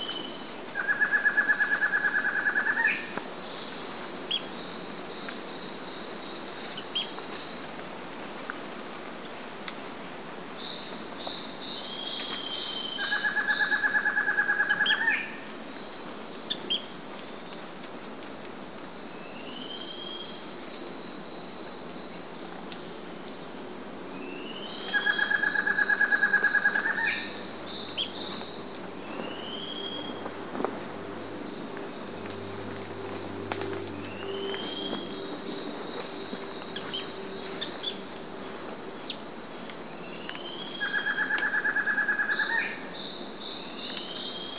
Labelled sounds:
Black-crowned Antshrike (Thamnophilus atrinucha)
- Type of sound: song
- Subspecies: atrinucha
- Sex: male
- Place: Pipeline Road (Camino del Oleoducto), after entrance gate; Colon Province, Panama
- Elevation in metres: 70
- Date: 2019-07-04 10:30